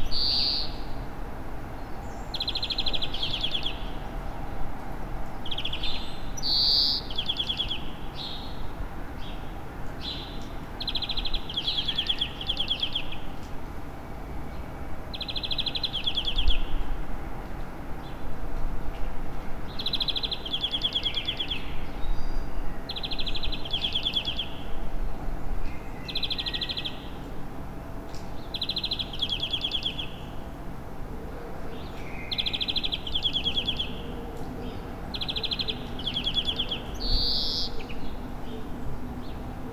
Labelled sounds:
European Greenfinch (Chloris chloris)
- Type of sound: song